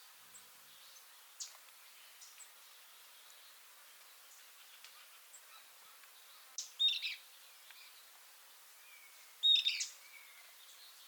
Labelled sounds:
Northern Beardless Tyrannulet (Camptostoma imberbe)
- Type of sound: call